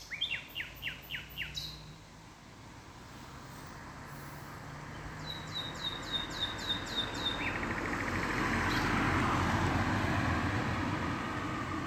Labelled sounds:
Common Nightingale (Luscinia megarhynchos)
- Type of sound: song